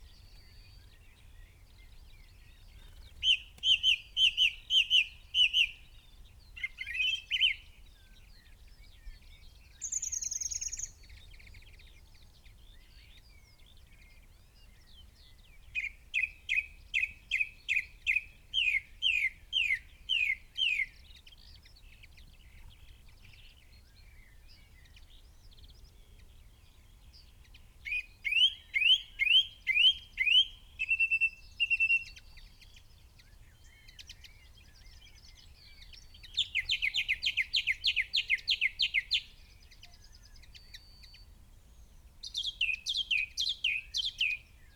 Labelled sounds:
Song Thrush (Turdus philomelos)
- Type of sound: song